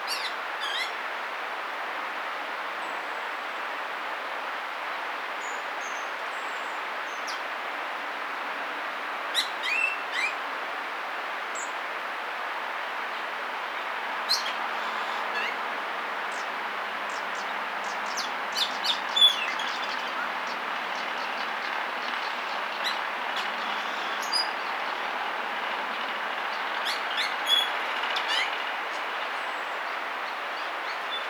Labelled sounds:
Austral Blackbird (Curaeus curaeus)